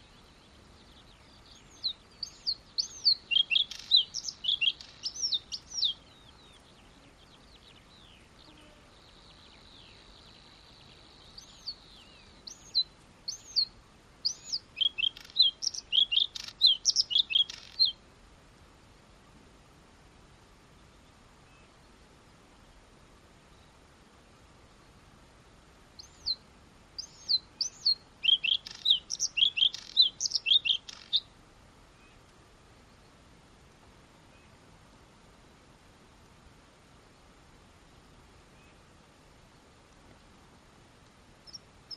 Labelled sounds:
Bluethroat (Luscinia svecica)
- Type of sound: song